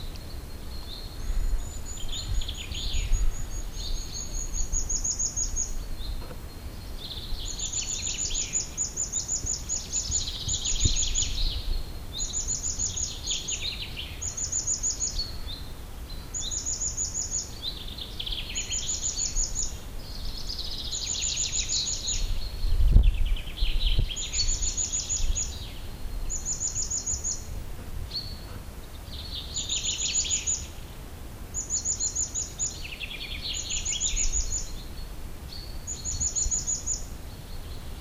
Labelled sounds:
European Crested Tit (Lophophanes cristatus)
- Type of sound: alarm call